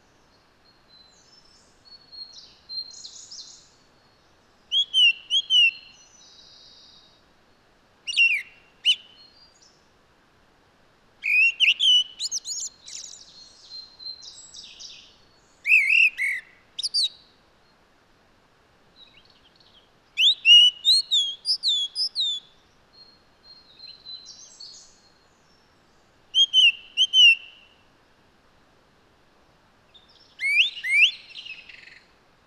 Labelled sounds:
Grey-winged Blackbird (Turdus boulboul)
- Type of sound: song